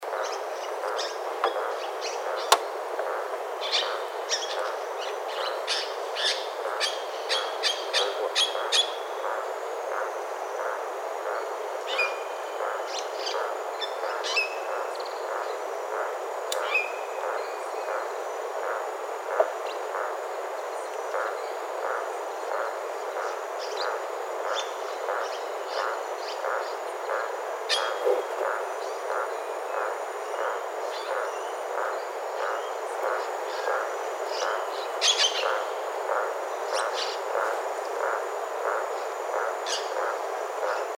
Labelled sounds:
Bald Parrot (Pyrilia aurantiocephala)
- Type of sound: call
- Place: Pousada Rio Azul, PA, Brazil
- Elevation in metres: 220
- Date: 2007-07-31 08:21
- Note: calls from a flock of 8 birds, perched